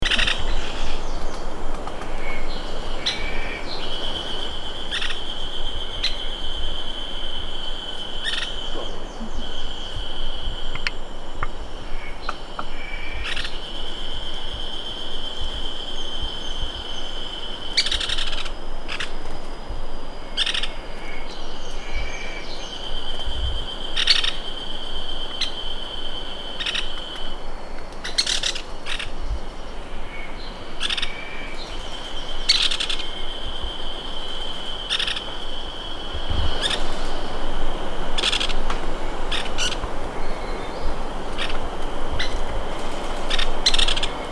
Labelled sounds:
Grey-capped Pygmy Woodpecker (Yungipicus canicapillus)
- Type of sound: call
- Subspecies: kaleensis
- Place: Tang Jia He Nature Reserve, Sichuan c2100m, China
- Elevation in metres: 2400
- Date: 2012-06-18 15:00
- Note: This subspecies looks very different to those I am used to seeing in Southeast Asia and it is hard to believe that they are the same species!